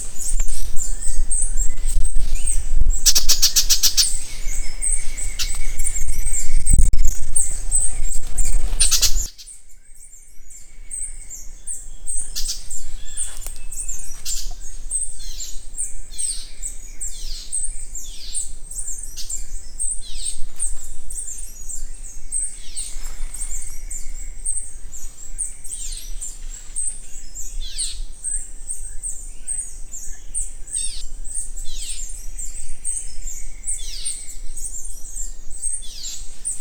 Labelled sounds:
Tawny-faced Gnatwren (Microbates cinereiventris)
- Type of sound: song